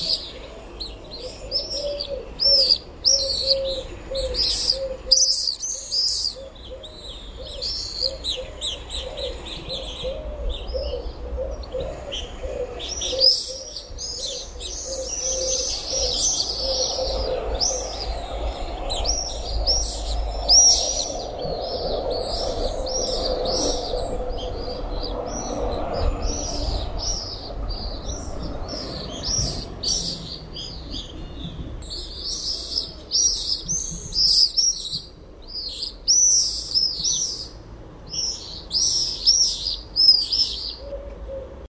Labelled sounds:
Pallid Swift (Apus pallidus)
- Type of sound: flight call